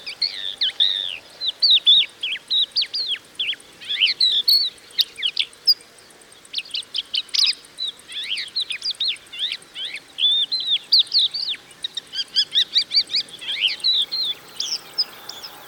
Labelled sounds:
Crested Lark (Galerida cristata)
- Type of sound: song
- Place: Lesvos, Northern Aegean, Egeo, Greece
- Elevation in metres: 0
- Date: 2016-06-04 10:00